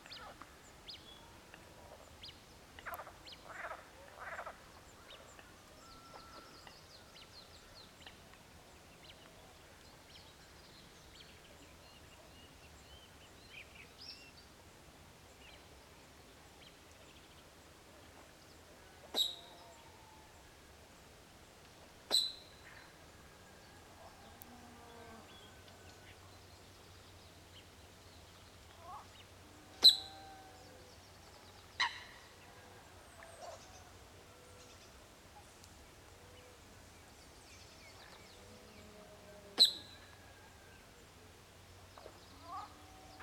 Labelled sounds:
Eurasian Coot (Fulica atra)
- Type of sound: alarm call